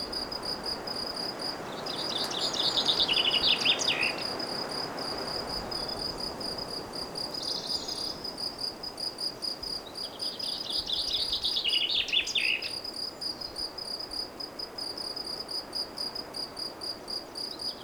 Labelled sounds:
Common Chaffinch (Fringilla coelebs)
- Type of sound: song